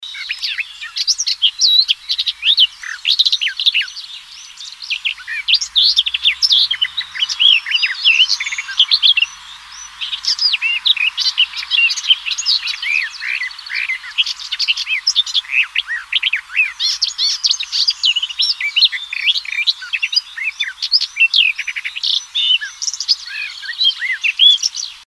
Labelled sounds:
Garden Warbler (Sylvia borin)
- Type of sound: song
- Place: Speichersee, Oberbayern, Bayern, Germany
- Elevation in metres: 500
- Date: 2017-05-15 11:30